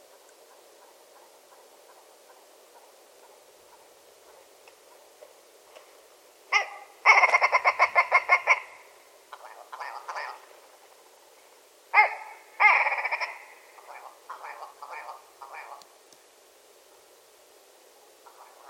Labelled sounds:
Willow Ptarmigan (Lagopus lagopus)